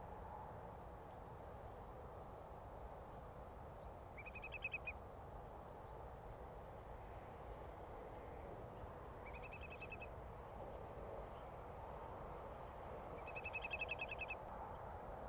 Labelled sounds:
Eurasian Whimbrel (Numenius phaeopus)
- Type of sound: flight call